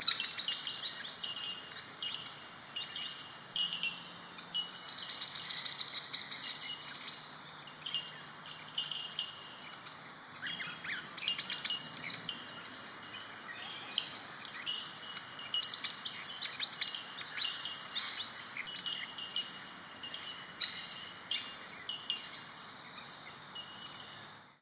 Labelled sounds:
Swift Parrot (Lathamus discolor)
- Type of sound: call, flight call
- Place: Mount Annan, Camden Council, New South Wales, Australia
- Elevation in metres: 140
- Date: 2019-05-03 09:00
- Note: Mixed flock feeding in flowering Eucalyptus. A few birds took flight flying around the tree also